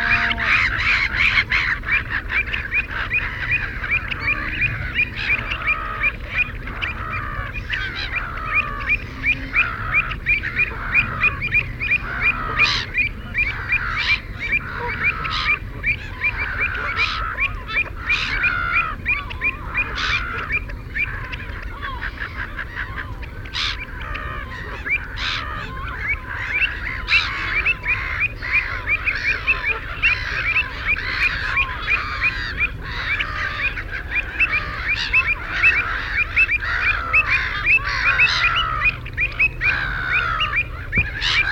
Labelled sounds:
Pied Avocet (Recurvirostra avosetta)